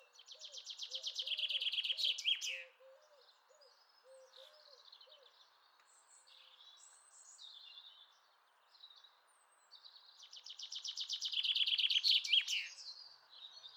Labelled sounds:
Common Chaffinch (Fringilla coelebs)
- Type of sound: song
- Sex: male
- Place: F44 - LA-CHAPELLE-SUR-ERDRE, center, France
- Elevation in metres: 30
- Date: 2022-05-05 08:20